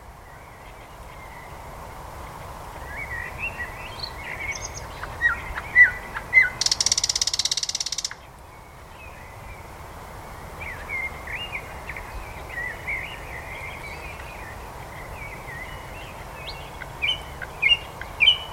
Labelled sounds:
Thrush Nightingale (Luscinia luscinia)
- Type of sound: song